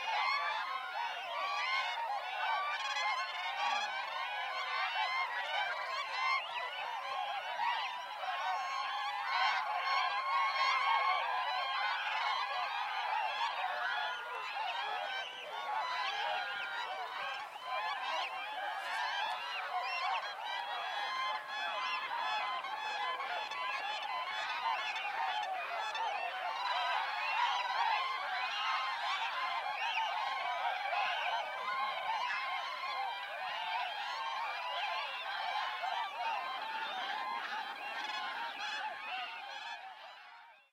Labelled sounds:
Siberian Crane (Leucogeranus leucogeranus)
- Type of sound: call